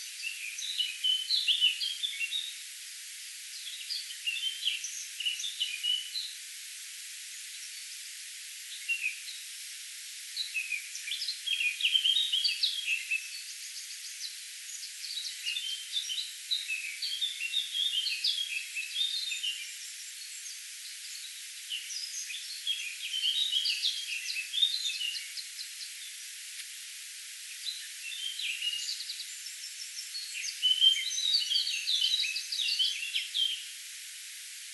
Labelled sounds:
Eurasian Blackcap (Sylvia atricapilla)
- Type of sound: song